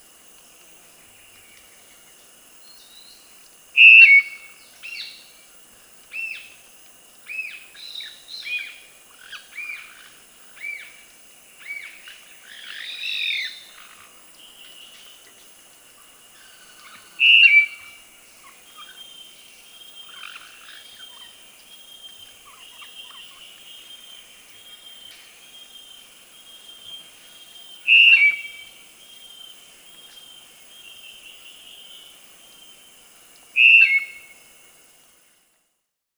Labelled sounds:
White-bellied Parrot (Pionites leucogaster)
- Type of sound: call